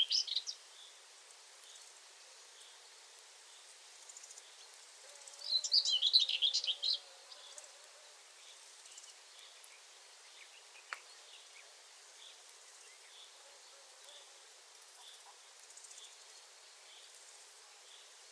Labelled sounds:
Common Whitethroat (Curruca communis)
- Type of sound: song